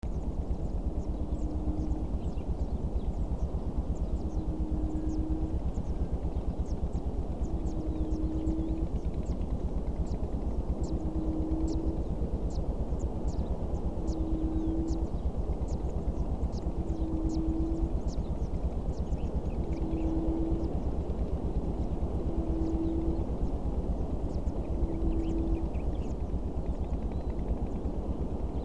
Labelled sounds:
Common Buttonquail (Turnix sylvaticus)
- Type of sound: song
- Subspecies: sylvaticus
- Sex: female
- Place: sidi moussa-oualidia, el jadida, marruecos, Morocco
- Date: 2017-06-19
- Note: Sesión 2 de canto de una hembra. El ejemplar estaba muy activo cantando cada 2 o 3 minutos, algo poco usual, y lo hizo desde el amanecer hasta media mañana. El torillo andaluz tiene una interesante inversión en los papeles sexuales poco frecuente en las aves, ya que la hembra, que es más colorida y casi un tercio mayor que el macho, canta y defiende el territorio mientras que él es quien incuba y cuida de los polluelos